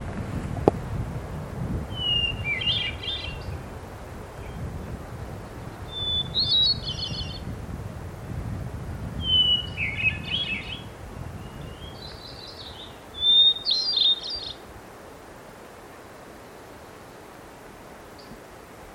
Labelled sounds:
Hermit Thrush (Catharus guttatus)
- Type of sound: song
- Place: Golden Trout Camp, Golden Trout Wildnerness, Inyo County, California, United States
- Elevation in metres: 3100
- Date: 2016-07-16 13:00
- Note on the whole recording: Recorded in an open forest near the edge of a meadow roughly 100 m from the Golden Trout Camp. Trees in the area: lodgepole pine, foxtail pine, and willows. Equipment: Sony PCM-M10 recorder and a Sennheiser MKE-400 microphone. Modifications to the file: cropped